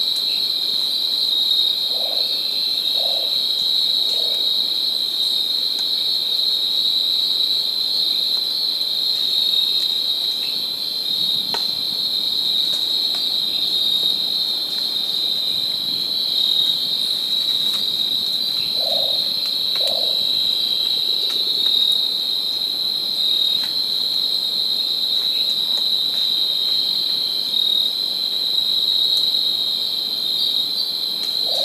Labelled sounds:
Band-bellied Owl (Pulsatrix melanota)